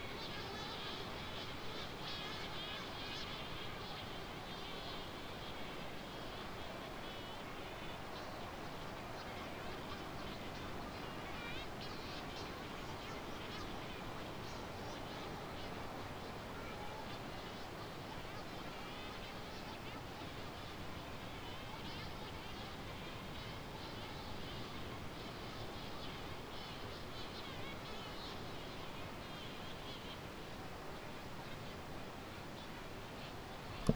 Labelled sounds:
Cory's Shearwater (Calonectris borealis)